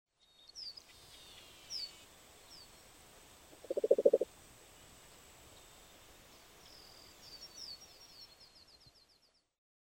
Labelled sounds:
Stripe-backed Bittern (Ixobrychus involucris)
- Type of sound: call, call 'horororoc'
- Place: Estancia El Potrero, Gualeguaychu_Entre Rios, Argentina
- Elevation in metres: 15
- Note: Very sporadic call